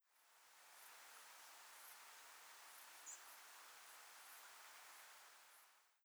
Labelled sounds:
Spotted Flycatcher (Muscicapa striata)
- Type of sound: nocturnal flight call
- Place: Waltenheim, Haut-Rhin, Grand Est, France
- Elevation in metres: 280
- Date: 2020-07-23 02:20